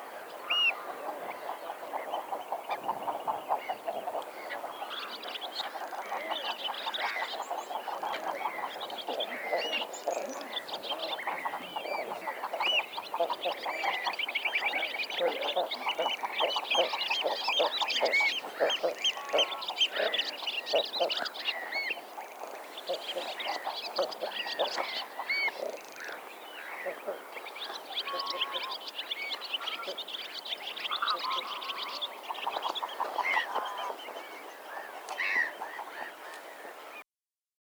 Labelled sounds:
Common Eider (Somateria mollissima)
- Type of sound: call